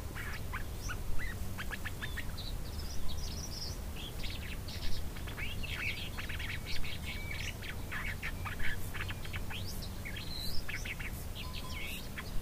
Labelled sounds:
White-banded Mockingbird (Mimus triurus)
- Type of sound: song